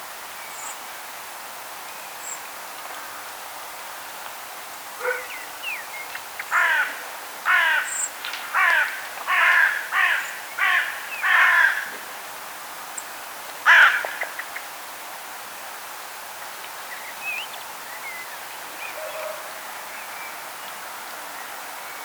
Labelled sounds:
Thrush at